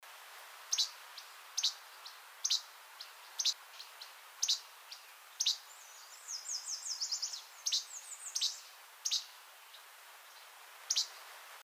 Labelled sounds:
Least Flycatcher (Empidonax minimus)
- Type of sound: song
- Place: Elsen's Hill, DuPage County, Illinois, United States
- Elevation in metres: 240
- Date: 2016-05-14 07:22